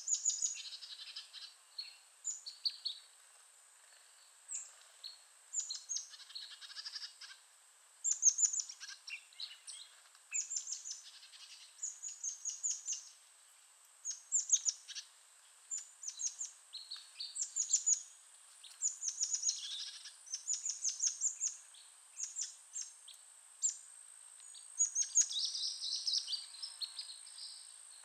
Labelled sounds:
Bridled Titmouse (Baeolophus wollweberi)